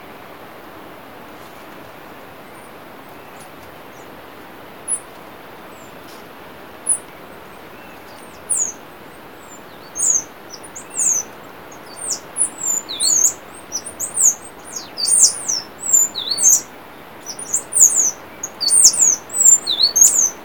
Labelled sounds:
Grey-browed Brushfinch (Arremon assimilis)
- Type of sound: song
- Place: Dusky-starfrontlet Reserve. Urrao. Antioquia, Colombia
- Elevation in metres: 3500
- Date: 2018-12-29 07:30